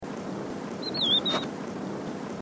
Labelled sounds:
Thekla's Lark (Galerida theklae)
- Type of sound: call
- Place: Belchite, Spain
- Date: 2012-01-03